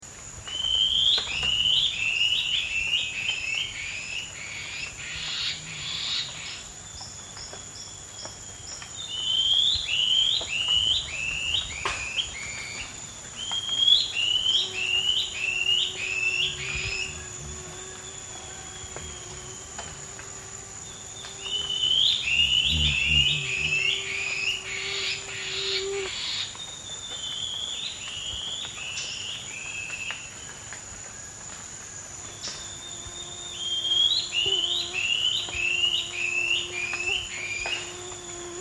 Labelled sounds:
White-throated Antbird (Oneillornis salvini)
- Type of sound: Song
- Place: Tuichi-Hondo, 30 km se of Chalalan; Madidi NP, La Paz, Bolivia
- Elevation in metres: 350
- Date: 2001-03-01 8:23
- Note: Three birds. After playback